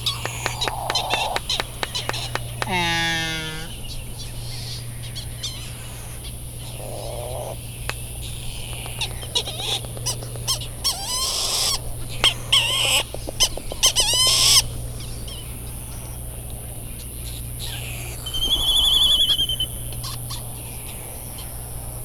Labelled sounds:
Bonin Petrel (Pterodroma hypoleuca)